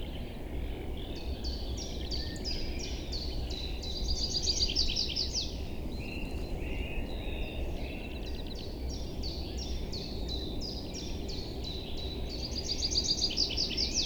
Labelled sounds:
Tree Pipit (Anthus trivialis)
- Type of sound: song